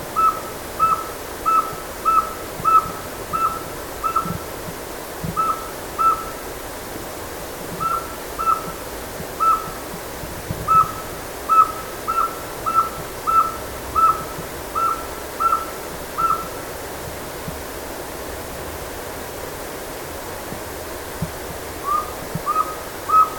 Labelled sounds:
Northern Saw-whet Owl (Aegolius acadicus)
- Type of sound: song